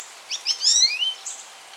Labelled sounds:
American Goldfinch (Spinus tristis)
- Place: Hendrix Habitat - Fairview, Williamson County, Tennessee, United States
- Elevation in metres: 260
- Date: 2020-11-18 08:00